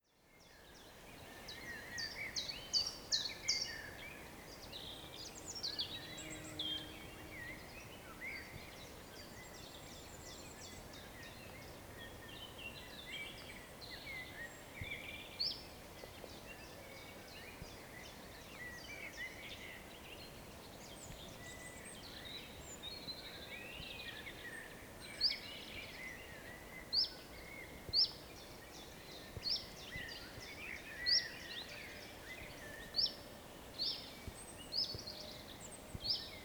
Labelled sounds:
Common Chiffchaff (Phylloscopus collybita)
- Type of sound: call, song
- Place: Naturpark Stromberg-Heuchelberg, Baden-Württemberg, Germany
- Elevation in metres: 400
- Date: 2017-04-04 17:36
- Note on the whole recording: Sweeoo call. Same bird as XC397254. Mixed forest. Common Chiffchaff (Phylloscopus collybita) sweeoo calls 2017